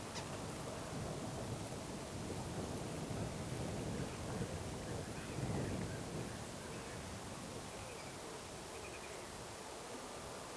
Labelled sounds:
Common Starling (Sturnus vulgaris)